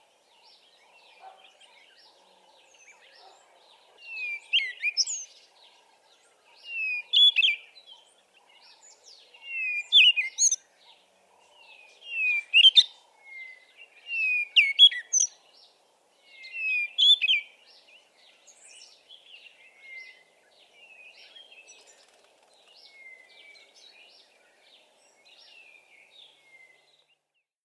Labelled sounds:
Cape Robin-Chat (Cossypha caffra)
- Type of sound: song